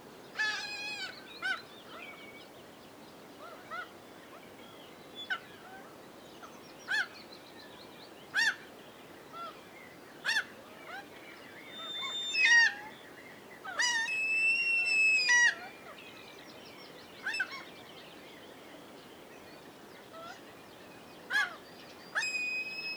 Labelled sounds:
Common Gull (Larus canus)